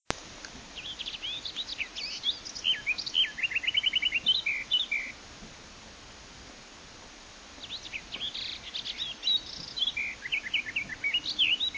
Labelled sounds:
Garden Warbler (Sylvia borin)
- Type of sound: song
- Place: La Teste-de-Buch, Gironde, Aquitaine, France
- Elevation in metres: 0
- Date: 2015-06-05 09:30